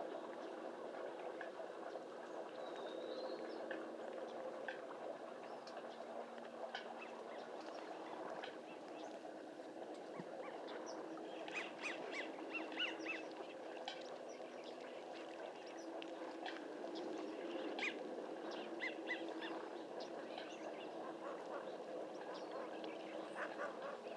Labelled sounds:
American Wigeon (Mareca americana)
- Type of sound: call